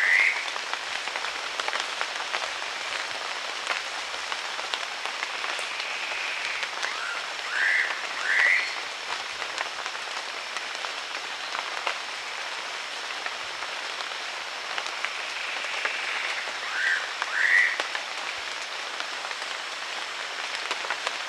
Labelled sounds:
Cryptic Treehunter (Cichlocolaptes mazarbarnetti)